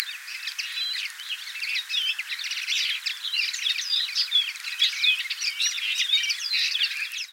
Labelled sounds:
Common Linnet (Linaria cannabina)
- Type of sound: call
- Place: Main-Taunus-Kreis (near Frankfurt am Main), Darmstadt, Hessen, Germany
- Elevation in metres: 100
- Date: 2018-01-09 15:00
- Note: trupp von ca. 35 Vögeln, high pass filter used